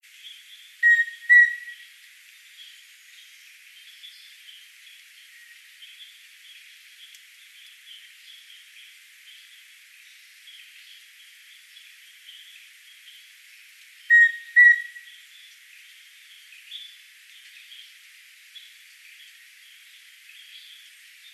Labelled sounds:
Rufous-breasted Antthrush (Formicarius rufipectus)
- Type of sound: song
- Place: Mindo, Pichincha, Ecuador
- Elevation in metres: 1200
- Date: 2015-02-03 10:00